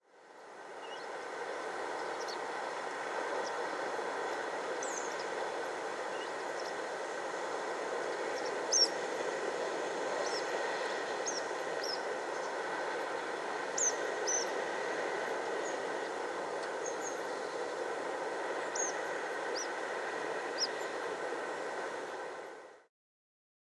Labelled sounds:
Red-throated Pipit (Anthus cervinus)
- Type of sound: flight call
- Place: Landsort, Nynäshamn Municipality, Stockholms län, Sweden
- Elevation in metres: 10
- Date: 2021-08-30 05:30